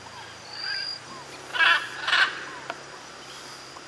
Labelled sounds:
Blue-and-yellow Macaw (Ara ararauna)
- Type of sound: call, flight call
- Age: adult
- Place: Monte Alegre Rio Paranã-Comunidade Sucuri-Bocão, Brazil
- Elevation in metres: 340
- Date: 2023-03-24 6:50
- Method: in the hand